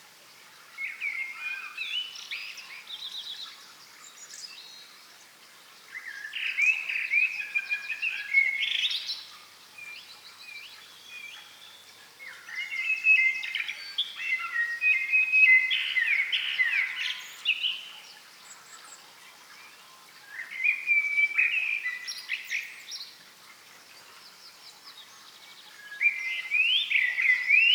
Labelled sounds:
Common Blackbird (Turdus merula)
- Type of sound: song